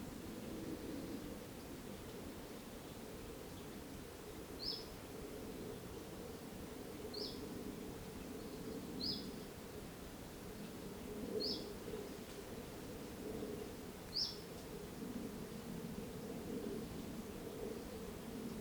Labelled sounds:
Common Chiffchaff (Phylloscopus collybita)
- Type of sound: call